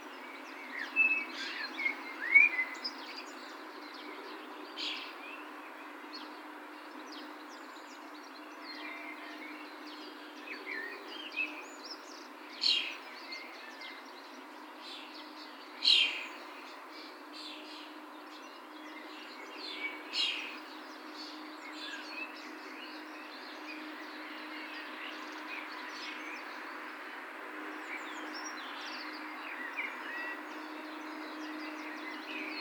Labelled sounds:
Common Blackbird (Turdus merula)